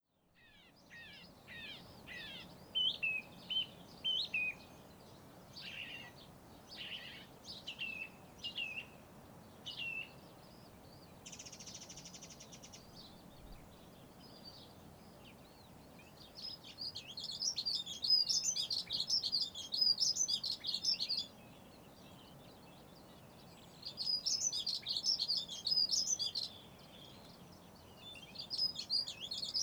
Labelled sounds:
Dunnock (Prunella modularis)
- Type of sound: song
- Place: Inishbofin, Galway, County Galway, Ireland
- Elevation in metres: 40
- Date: 2019-02-28 07:30
- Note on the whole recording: In a spell of warm, sunny and almost calm weather in late February, Dunnock song seemed to issue from every thicket on Inishbofin, County Galway. To my ears, Dunnock song does not 'travel' at a high volume - unlike Song Thrush or even Great tit - so I decided to conceal my recorder in an area likely to host a visit from a singer. The result is a close-range recording. The singing male was within two metres of the recorder. The first ten seconds feature a singing Song Thrush, broadcasting from a garden about 40 m away; the Song Thrush sings throughout the clip and, when the Dunnock flies off near the end, the Song Thrush can still be heard [from 2:36]. A Wren alarms at 0:11. From 0:16, the clip features Dunnock with, in the background, Skylark and Starlings (that occasionally mimic Curlew)